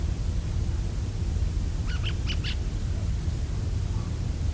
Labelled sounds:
Ring Ouzel (Turdus torquatus)
- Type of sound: flight call, nocturnal flight call
- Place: Kekerdom, Ubbergen, Gelderland, Netherlands
- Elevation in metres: 10
- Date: 2020-04-19 03:21